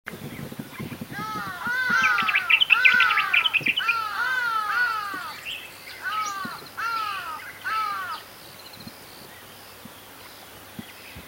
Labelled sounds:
Hadada Ibis (Bostrychia hagedash)
- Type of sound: flight call
- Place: East Rand (near Boksburg), East Rand, Gauteng, South Africa
- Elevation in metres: 1700
- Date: 2017-10-13 11:20